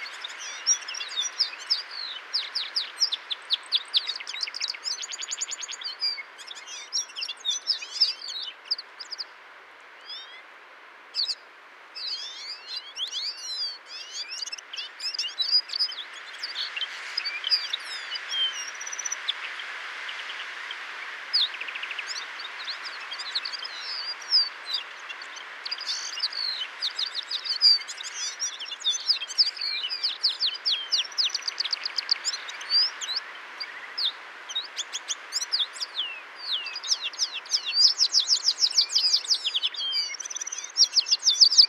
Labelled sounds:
Atlantic Canary (Serinus canaria)
- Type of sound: song